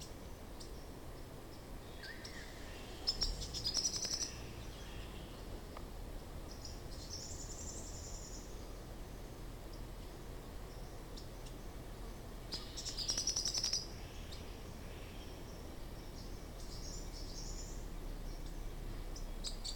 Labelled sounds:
Atherton Scrubwren (Sericornis keri)
- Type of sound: call